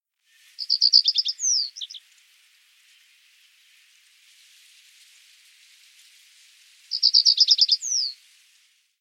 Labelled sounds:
Common Reed Bunting (Emberiza schoeniclus)
- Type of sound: song
- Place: Pinneberg (near Haseldorf), Schleswig-Holstein, Germany
- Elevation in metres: 0
- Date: 2016-04-12 09:00